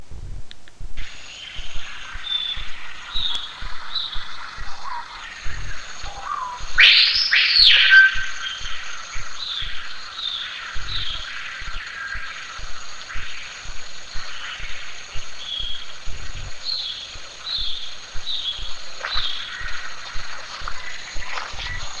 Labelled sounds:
Screaming Piha (Lipaugus vociferans)
- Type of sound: song
- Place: Caura - Laja de Tigre Trail, Venezuela
- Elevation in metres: 100